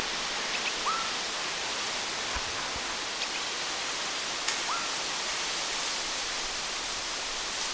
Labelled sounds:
Western Rosella (Platycercus icterotis)
- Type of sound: call
- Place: Lake Seppings, City of Albany, Western Australia, Australia
- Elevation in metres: 0
- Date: 2021-12-07 17:30
- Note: High-pass filter run in Audacity to remove some background noise